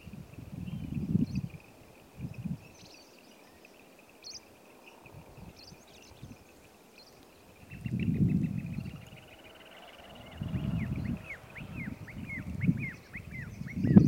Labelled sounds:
Jameson's Snipe (Gallinago jamesoni)